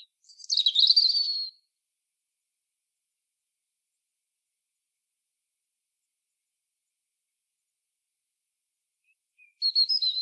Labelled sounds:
European Robin (Erithacus rubecula)
- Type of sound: song